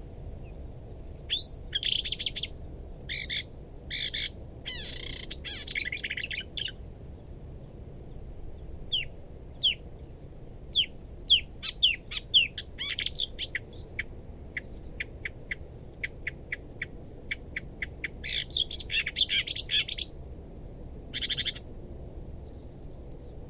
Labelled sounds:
Marsh Warbler (Acrocephalus palustris)
- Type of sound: song